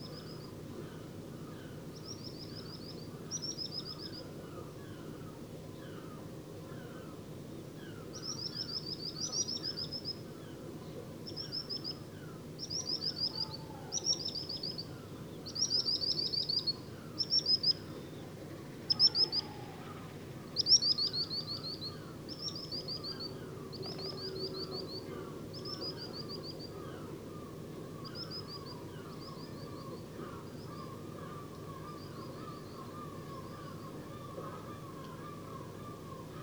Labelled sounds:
Common Sandpiper (Actitis hypoleucos)
- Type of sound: nocturnal flight call